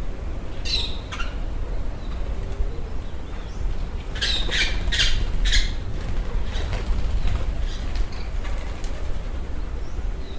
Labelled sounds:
Plain Parakeet (Brotogeris tirica)